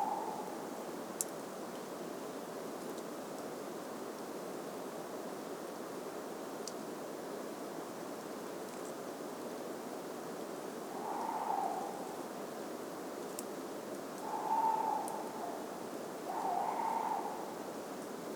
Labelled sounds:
Tawny Owl (Strix aluco)
- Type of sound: song